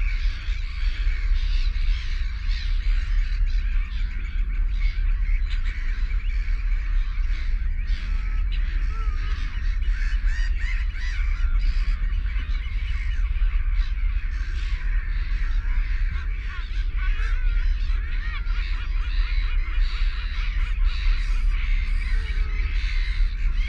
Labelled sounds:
Black-headed Gull (Chroicocephalus ridibundus)
- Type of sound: call